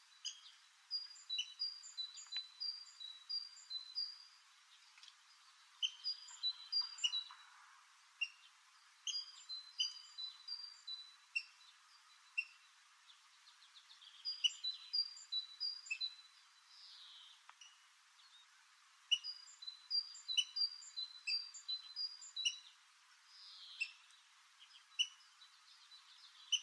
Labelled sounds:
Water Rail (Rallus aquaticus)
- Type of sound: call